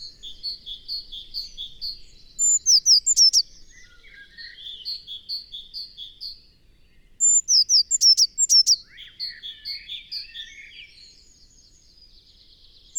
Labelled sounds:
Eurasian Blue Tit (Cyanistes caeruleus)
- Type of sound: song